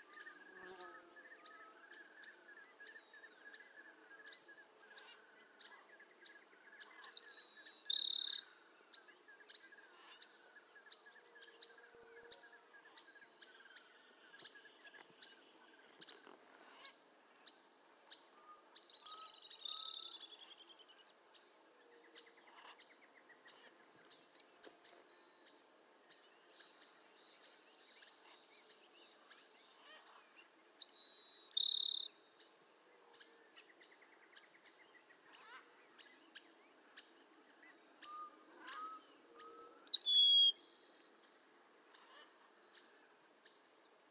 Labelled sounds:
Grassland Sparrow (Ammodramus humeralis)
- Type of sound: song